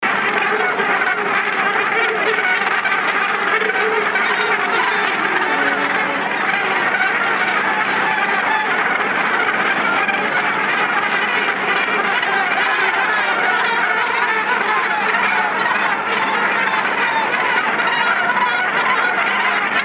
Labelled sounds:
Cape Gannet (Morus capensis)
- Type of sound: colony with thousands calling
- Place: Lambert's Bay, Western Cape, South Africa
- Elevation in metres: 0
- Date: 2019-10-21 12:22